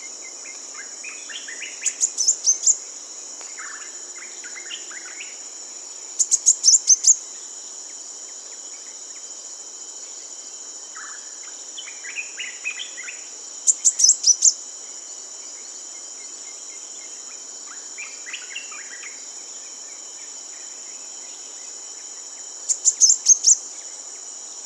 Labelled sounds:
Crimson Sunbird (Aethopyga siparaja)
- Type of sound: song